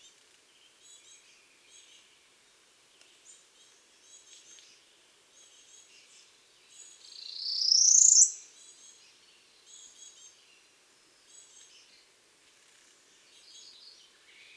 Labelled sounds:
Northern Parula (Setophaga americana)
- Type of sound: song